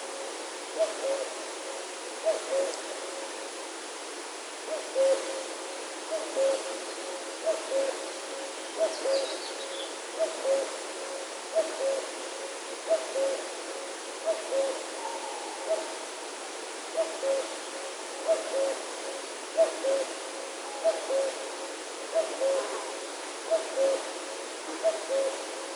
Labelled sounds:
Common Cuckoo (Cuculus canorus)
- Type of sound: song